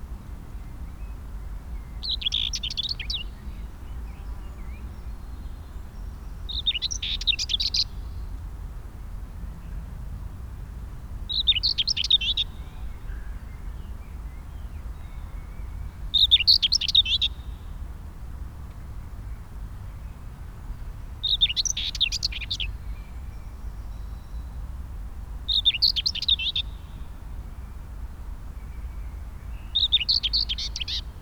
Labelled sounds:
Common Whitethroat (Curruca communis)
- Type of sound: song